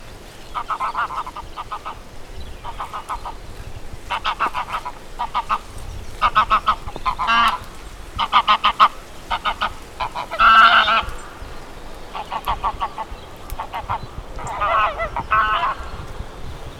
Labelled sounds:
Greylag Goose (Anser anser)
- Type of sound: flight call
- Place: Broadland, Norfolk, England, United Kingdom
- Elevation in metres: 0
- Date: 2017-04-17 07:30